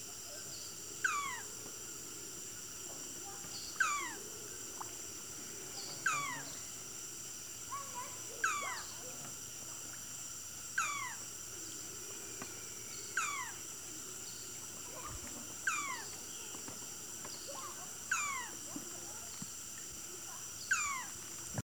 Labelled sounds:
Little Cuckoo (Coccycua minuta)
- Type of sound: song?